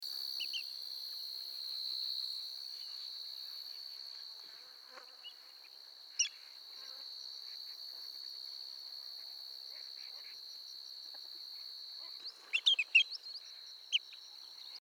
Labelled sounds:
Lesser Yellowlegs (Tringa flavipes)
- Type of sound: call
- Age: adult
- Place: Whitewater Draw WA, near McNeal, Cochise Co, Arizona, United States
- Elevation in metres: 1200
- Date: 2022-09-18 17:19
- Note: migrant; jumping up at 0:12; interval shortened at 0:13